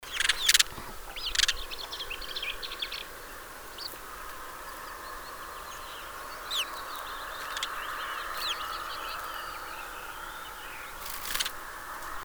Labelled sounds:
House Sparrow (Passer domesticus)
- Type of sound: alarm call
- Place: Gmina Urszulin (near Zabrodzie), Włodawa County, Lublin Voivodeship, Poland
- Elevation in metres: 170
- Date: 2011-04-14 10:00